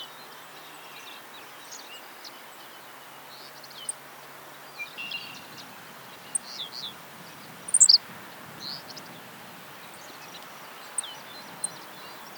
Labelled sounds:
Henslow's Sparrow (Centronyx henslowii)